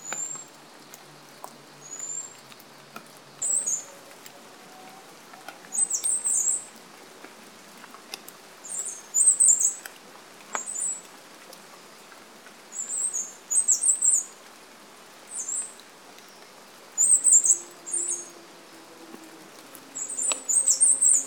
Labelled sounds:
Wrenthrush (Zeledonia coronata)